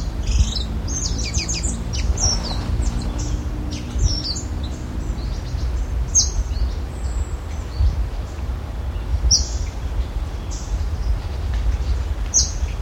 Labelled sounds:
Yellow-bellied Fantail (Chelidorhynx hypoxanthus)